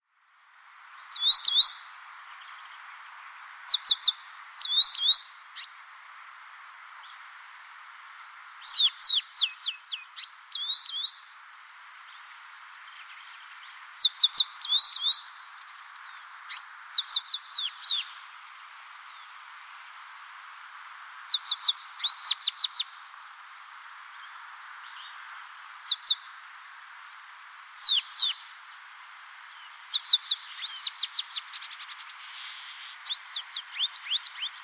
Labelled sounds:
African Pied Wagtail (Motacilla aguimp)
- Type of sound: call, song
- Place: Port Alfred, Eastern Cape, South Africa
- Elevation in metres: 0
- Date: 2017-05-15 14:05
- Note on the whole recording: Single bird singing from a floating deck in the centre of a pond